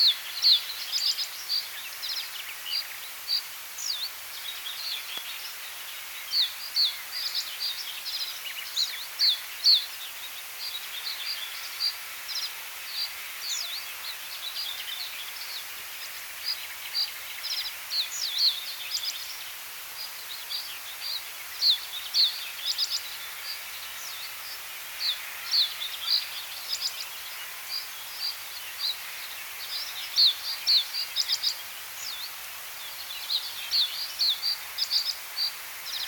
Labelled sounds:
Common Reed Bunting (Emberiza schoeniclus)
- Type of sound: song